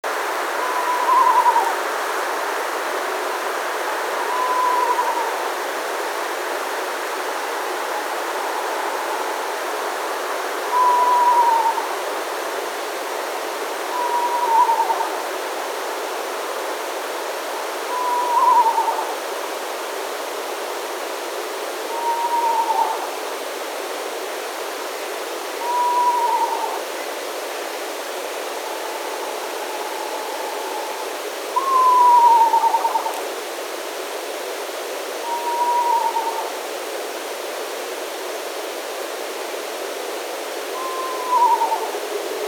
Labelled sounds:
Eastern Screech Owl (Megascops asio)
- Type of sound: song
- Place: Lake Massapoag, Sharon, Norfolk County, Massachusetts, United States
- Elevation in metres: 70
- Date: 2019-02-17 19:30